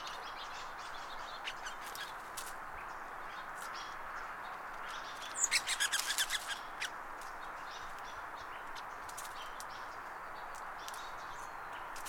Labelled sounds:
Sooty Fox Sparrow (Passerella unalaschcensis)